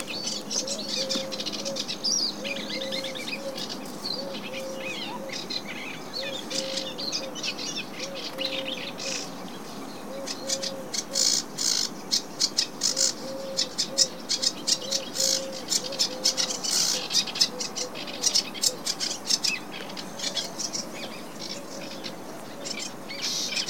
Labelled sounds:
Eurasian Reed Warbler (Acrocephalus scirpaceus)
- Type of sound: song
- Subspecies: fuscus
- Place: Emek HaMayanot, Yizrael, North District, Israel
- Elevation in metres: -240
- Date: 2018-03-29 07:00